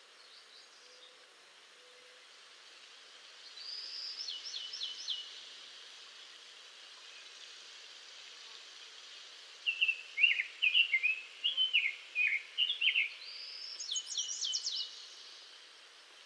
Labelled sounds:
Summer Tanager (Piranga rubra)
- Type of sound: song